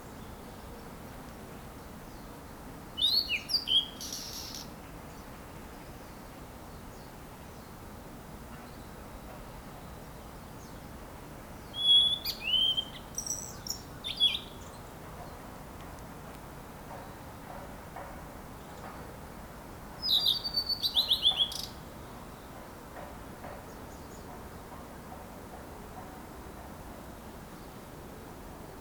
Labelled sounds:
Blue-and-white Flycatcher (Cyanoptila cyanomelana)
- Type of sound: song